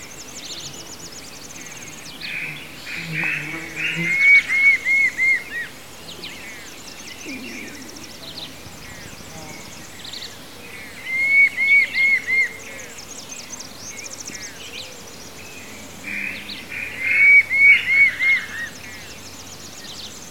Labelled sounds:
Red-billed Scythebill (Campylorhamphus trochilirostris)
- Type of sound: song